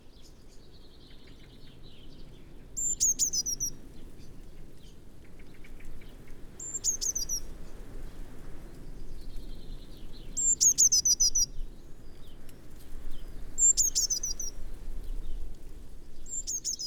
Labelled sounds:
Eurasian Blue Tit (Cyanistes caeruleus)
- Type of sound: call
- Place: Ryedale District (near Helperthorpe), North Yorkshire, England, United Kingdom
- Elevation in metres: 80
- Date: 2017-04-12 06:17